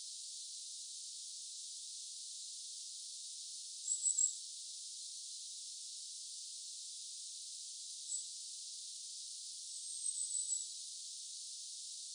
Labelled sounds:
Goldcrest (Regulus regulus)
- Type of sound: call